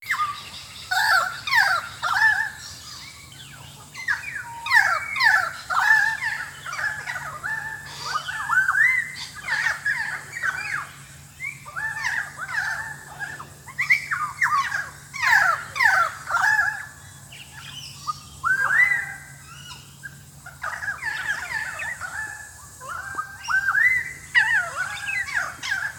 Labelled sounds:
Pied Currawong (Strepera graculina)
- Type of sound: song
- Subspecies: graculina
- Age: adult
- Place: Aspley, Brisbane City, Queensland, Australia
- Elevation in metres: 30
- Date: 2020-03-01 07:28
- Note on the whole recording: A small flock of about 7 birds